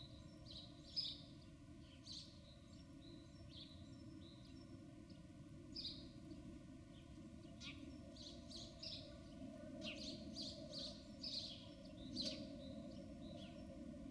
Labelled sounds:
House Sparrow (Passer domesticus)